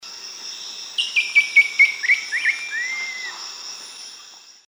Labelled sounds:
Elegant Woodcreeper (Xiphorhynchus elegans)
- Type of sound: song
- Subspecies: juruanus
- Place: Reserva Extrativista Alto Juruá. Lago Ceará, Brazil
- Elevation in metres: 130
- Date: 1999-09-21 09:10